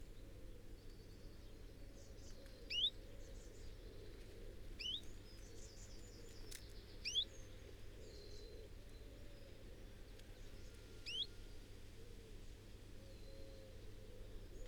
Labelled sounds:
Common Chiffchaff (Phylloscopus collybita)
- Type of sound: call, song
- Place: Ryedale District (near Helperthorpe), North Yorkshire, England, United Kingdom
- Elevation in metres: 80
- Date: 2016-07-17 05:51